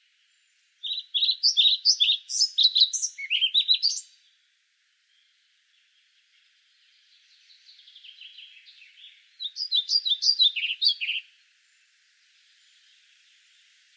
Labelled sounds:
European Pied Flycatcher (Ficedula hypoleuca)
- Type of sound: song